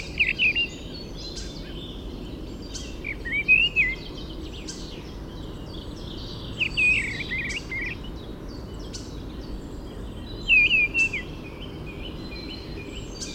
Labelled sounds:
Mistle Thrush (Turdus viscivorus)
- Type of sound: song